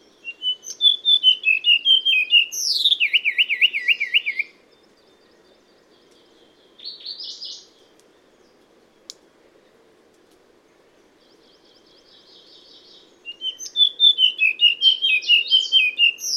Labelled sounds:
Chinese Blue Flycatcher (Cyornis glaucicomans)
- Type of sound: song